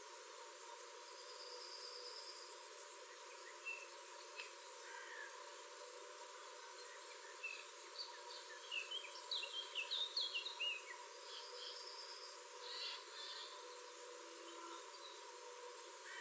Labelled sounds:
Eurasian Blackcap (Sylvia atricapilla)
- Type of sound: song